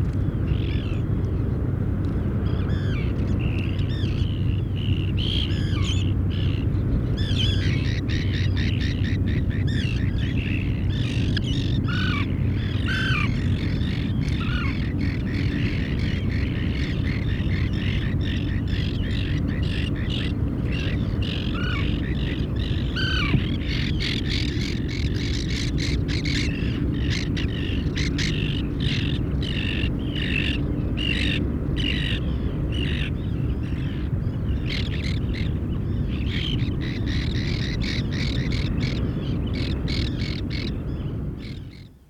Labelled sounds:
Common Tern (Sterna hirundo)
- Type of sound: call